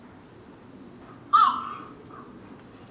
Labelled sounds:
Eurasian Bittern (Botaurus stellaris)
- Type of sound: flight call, nocturnal flight call
- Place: tuin Guus, Laplacestraat Amsterdam, Netherlands
- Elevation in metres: 0
- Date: 2020-08-30 21:10